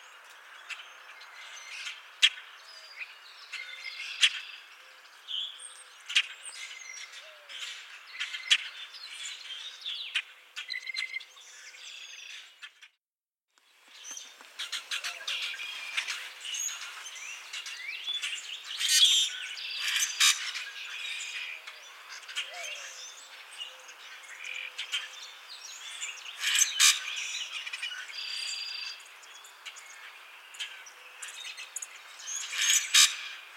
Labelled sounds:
Common Grackle (Quiscalus quiscula)